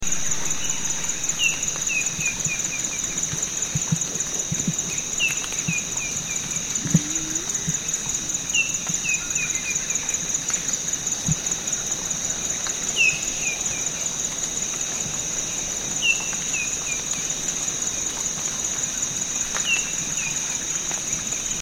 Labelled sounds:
Blue-breasted Kingfisher (Halcyon malimbica)
- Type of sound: call
- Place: Gamba area, Gabon
- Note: while it flew over a forest block for a long time, back and forth, above the trees